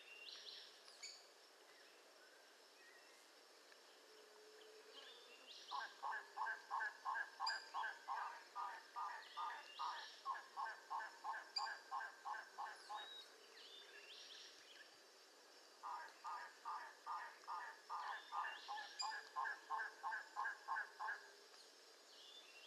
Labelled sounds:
Elegant Trogon (Trogon elegans)
- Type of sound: song